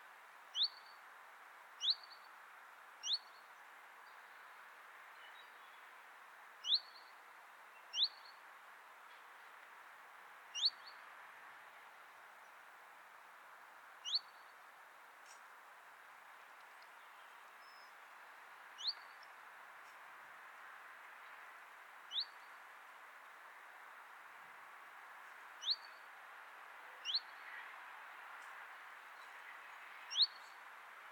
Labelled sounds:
Common Chiffchaff (Phylloscopus collybita)
- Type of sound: call